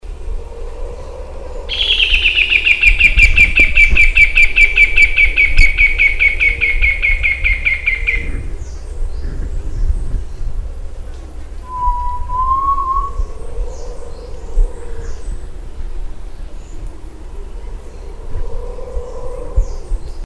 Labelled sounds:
Caribbean Hornero (Furnarius longirostris)
- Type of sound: song
- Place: Parque Nacional Natural Macuira, Colombia
- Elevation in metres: 500
- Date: 2005-07-05 08:00